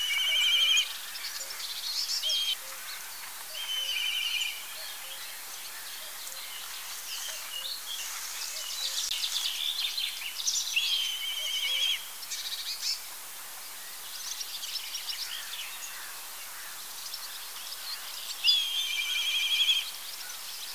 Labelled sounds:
Black Kite (Milvus migrans)
- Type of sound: call